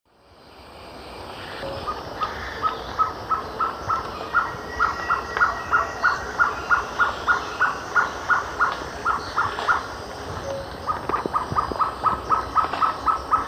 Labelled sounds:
Amazonian Trogon (Trogon ramonianus)
- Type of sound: song
- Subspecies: crissalis
- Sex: male
- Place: Pastaza: Kapawi area, Ecuador
- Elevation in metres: 250
- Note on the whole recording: Moore et al. 2013: Bird Sounds of Ecuador DVD. Near nest